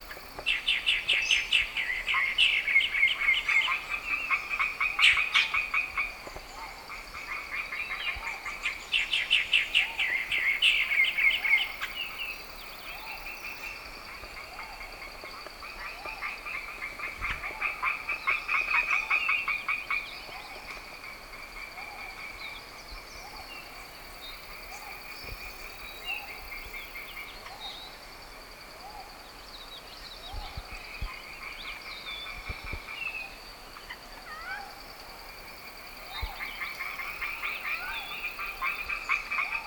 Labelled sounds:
Northern Golden Bulbul (Hypsipetes longirostris)
- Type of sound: call
- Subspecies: longirostris
- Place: North Taliabu, Kepulauan Sula, North Maluku, Indonesia
- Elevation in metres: 1100
- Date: 2013-12-11 10:30